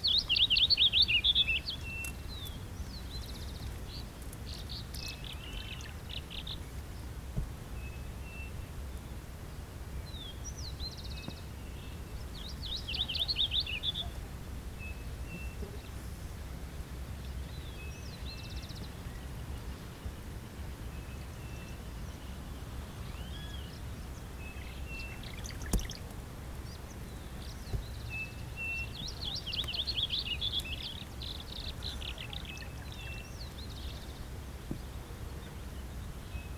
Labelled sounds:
Southern Yellowthroat (Geothlypis velata)
- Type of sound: song